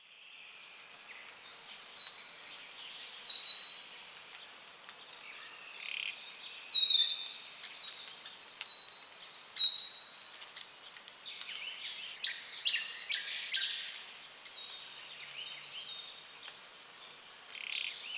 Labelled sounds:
Scarlet Myzomela (Myzomela sanguinolenta)
- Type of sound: song
- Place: Yuraygir National Park, New South Wales, Australia
- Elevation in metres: 10
- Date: 2015-10-17 08:30
- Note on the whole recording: Some shortening of intervals to remove background noise